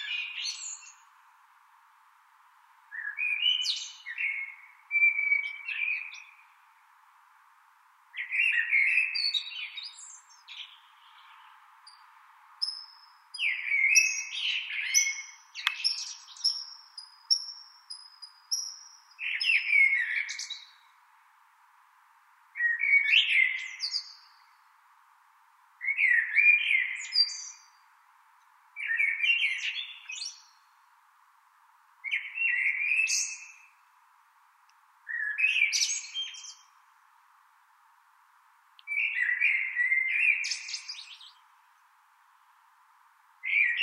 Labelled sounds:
Common Blackbird (Turdus merula)
- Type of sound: song